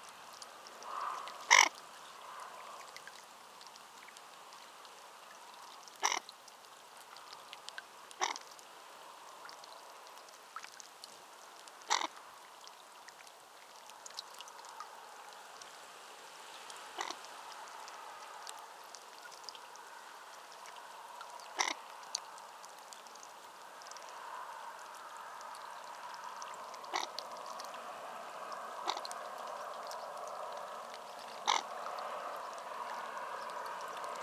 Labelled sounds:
Barrow's Goldeneye (Bucephala islandica)